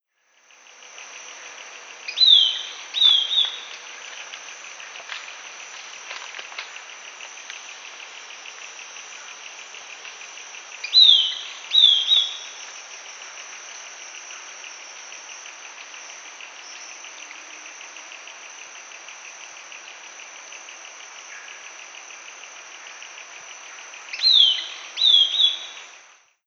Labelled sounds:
Ringed Antpipit (Corythopis torquatus)
- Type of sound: song
- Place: Presidente Figueiredo, Cachoeira da Onca RPPN, Amazonas, Brazil
- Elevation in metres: 110
- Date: 2019-03-28 08:00